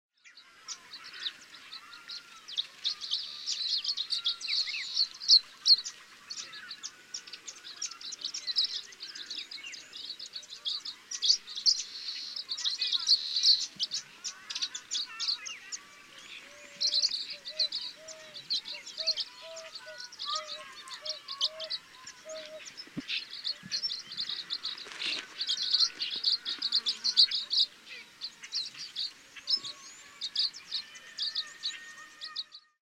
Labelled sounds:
Orange-breasted Waxbill (Amandava subflava)
- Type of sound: call
- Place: River wetland east of Mbala, Northern province, Zambia
- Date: 2016-09-16 10:00